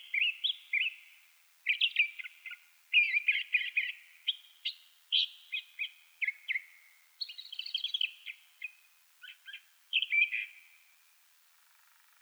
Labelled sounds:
Crissal Thrasher (Toxostoma crissale)
- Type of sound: song